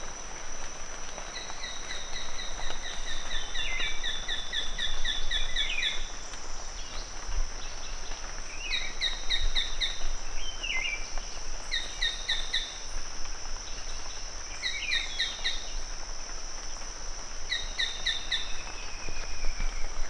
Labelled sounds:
Western Woodhaunter (Automolus virgatus)
- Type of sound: song
- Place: San Miguel de los Bancos (near Escalera), Cantón San Miguel de Los Bancos, Pichincha, Ecuador
- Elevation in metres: 750
- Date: 2023-11-19 06:37